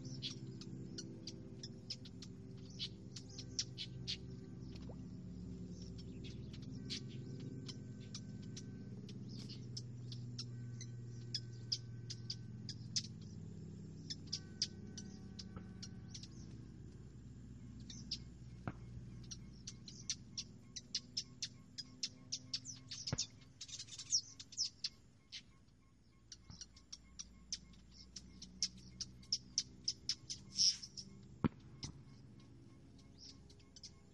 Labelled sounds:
Black-headed Weaver (Ploceus melanocephalus)